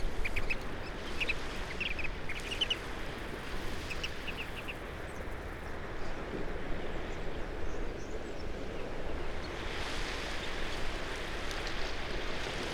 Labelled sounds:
Ruddy Turnstone (Arenaria interpres)
- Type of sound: call
- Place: Amble, Northumberland, England, United Kingdom
- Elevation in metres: 0
- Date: 2016-11-16 08:01